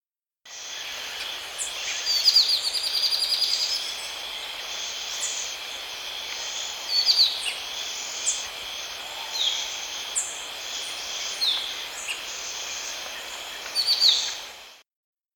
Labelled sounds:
Red-billed Pied Tanager (Lamprospiza melanoleuca)
- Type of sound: call, song
- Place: BDFFP, Amazonas state, Brazil
- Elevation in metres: 110